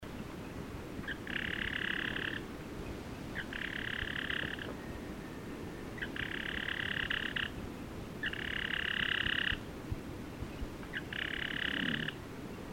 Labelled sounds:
Paramo Tapaculo (Scytalopus opacus)
- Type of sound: song
- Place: Carchi: Quebrada de Potrerillos, pass on Maldonado road, Ecuador
- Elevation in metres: 3980
- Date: 1990-11-18
- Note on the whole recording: Tape ref. XIIA 148-154, -162